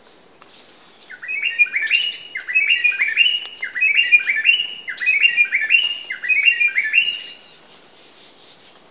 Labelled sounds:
Grey-breasted Wood Wren (Henicorhina leucophrys)
- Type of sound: song
- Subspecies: brunneiceps
- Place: Milpe Garden, Ecuador
- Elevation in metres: 400
- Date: 2017-10-31 11:30